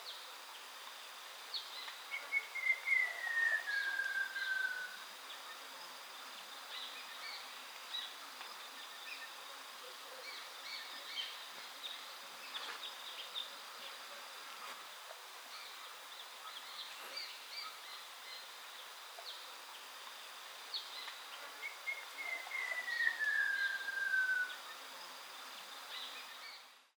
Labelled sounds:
Red-tailed Bristlebill (Bleda syndactylus)
- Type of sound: song